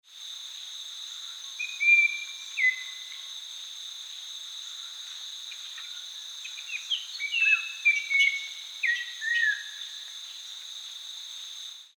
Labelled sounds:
Mountain Illadopsis (Illadopsis pyrrhoptera)
- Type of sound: song
- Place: Echuya Central Forest Reserve, Kabale, Western Region, Uganda
- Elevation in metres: 2400
- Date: 2015-02-25 07:43